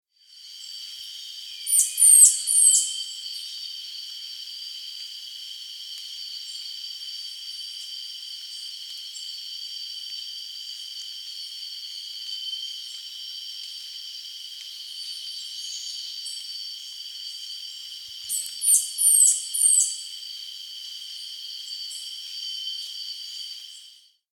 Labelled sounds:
Grey-headed Tanager (Eucometis penicillata)
- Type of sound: call
- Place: Bellavista reserve, Victoria, Caldas, Colombia
- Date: 2009-12-28 07:15